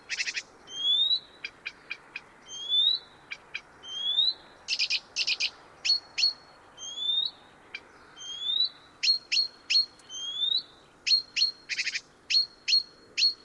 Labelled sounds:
Blyth's Reed Warbler (Acrocephalus dumetorum)